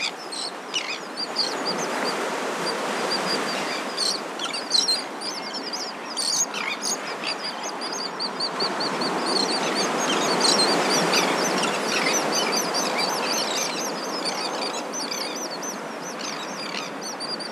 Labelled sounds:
Elegant Tern (Thalasseus elegans)
- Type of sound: call